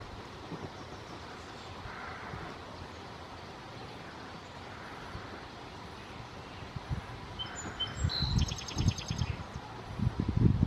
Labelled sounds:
Song Sparrow (Melospiza melodia)
- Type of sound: song
- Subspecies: gouldii
- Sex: male
- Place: San Francisco Peninsula (near Pacifica), San Mateo County, California, United States
- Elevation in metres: 70
- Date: 2020-04-22 09:30